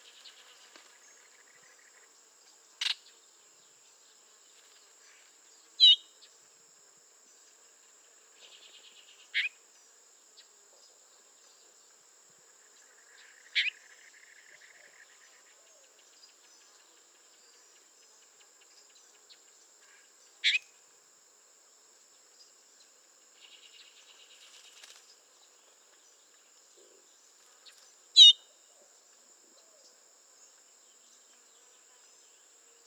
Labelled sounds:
Hooded Oriole (Icterus cucullatus)